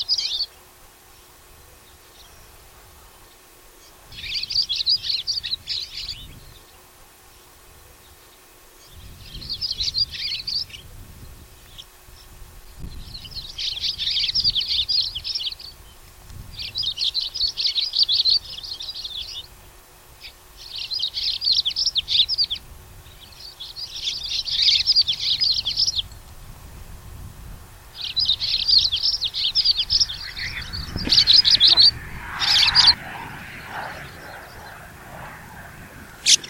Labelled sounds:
Przevalski's Finch (Urocynchramus pylzowi)
- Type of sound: song